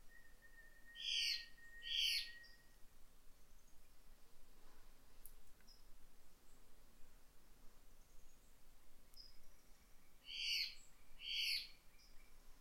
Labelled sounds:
Black-billed Scythebill (Campylorhamphus falcularius)
- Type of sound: song
- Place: Botucatu, São Paulo, Brazil
- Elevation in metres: 850
- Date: 2018-07-25 17:00